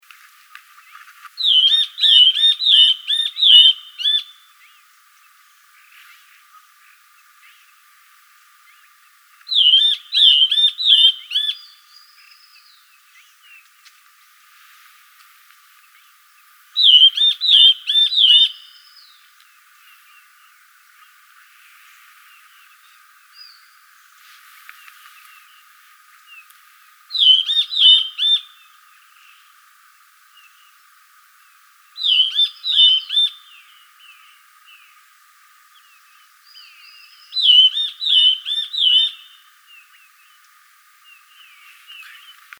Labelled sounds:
Snowy-cheeked Laughingthrush (Ianthocincla sukatschewi)
- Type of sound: call, song
- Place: Lianhuashan, Ganan, Gansu, China
- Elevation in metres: 3200
- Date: 2020-09-13 08:30